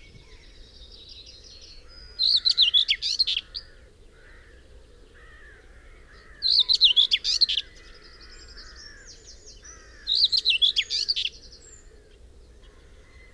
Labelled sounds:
Common Whitethroat (Curruca communis)
- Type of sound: song